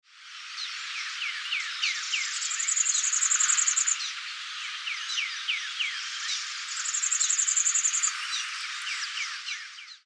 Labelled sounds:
Red-collared Widowbird (Euplectes ardens)
- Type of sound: song
- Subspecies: suahelicus
- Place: Kapenguria Road, Lower Kabete, Nairobi, Kenya
- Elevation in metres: 1800
- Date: 2015-10-23 18:00
- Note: Display song of a male in tall cane-type grass along stream